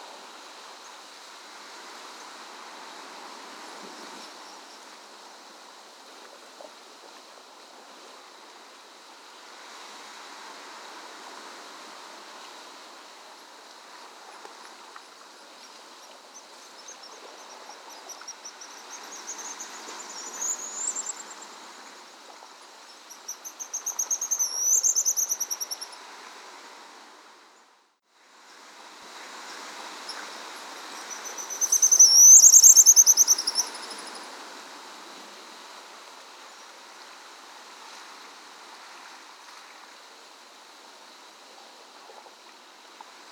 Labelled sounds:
Pigeon Guillemot (Cepphus columba)